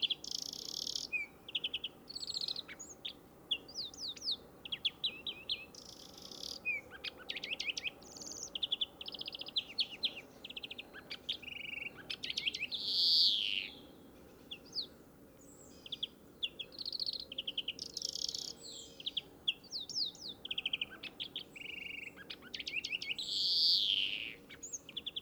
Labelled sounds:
European Greenfinch (Chloris chloris)
- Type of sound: song